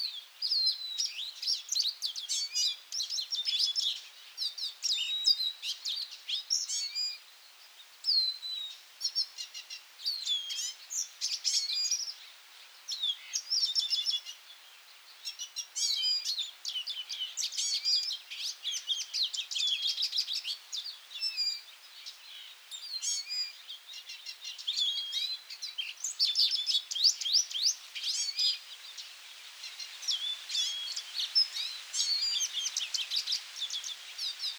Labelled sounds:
Lesser Goldfinch (Spinus psaltria)
- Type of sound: song